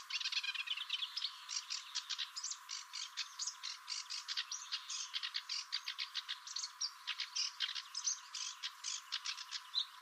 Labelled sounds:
Sedge Warbler (Acrocephalus schoenobaenus)
- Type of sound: song